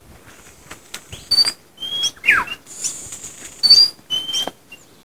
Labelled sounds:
Dark-backed Weaver (Ploceus bicolor)
- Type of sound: song
- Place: Addo Elephant National Park, Western District, Eastern Cape, South Africa
- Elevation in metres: 220
- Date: 2014-07-26 07:00